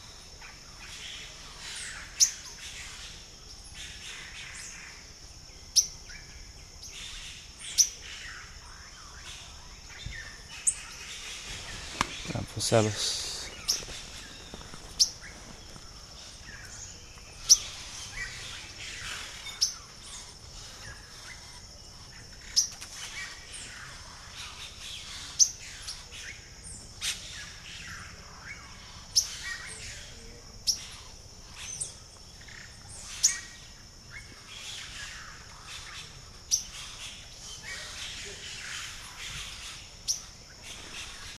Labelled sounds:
Silver-beaked Tanager (Ramphocelus carbo)
- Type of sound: call